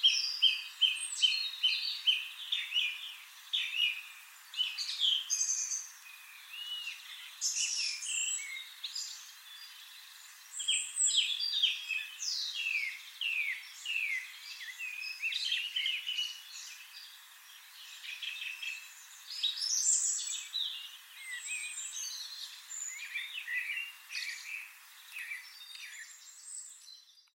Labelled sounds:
Song Thrush (Turdus philomelos)